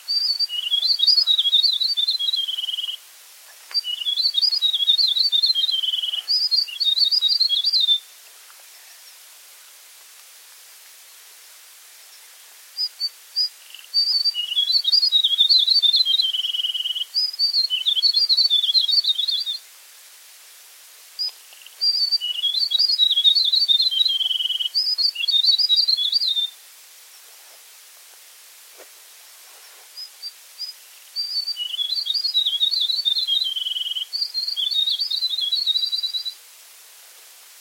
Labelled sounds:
Slaty-backed Flycatcher (Ficedula erithacus)
- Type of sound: song